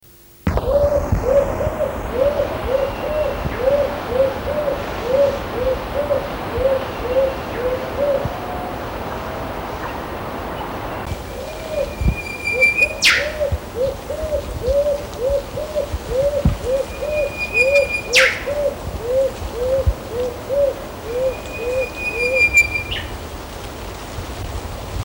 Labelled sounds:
Crimson-crowned Fruit Dove (Ptilinopus porphyraceus)
- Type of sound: song
- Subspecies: porphyraceus
- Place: Mount Talau National Park, Vava'u Island, Tonga
- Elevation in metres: 50
- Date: 2010-09-12
- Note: Interval shortened between songs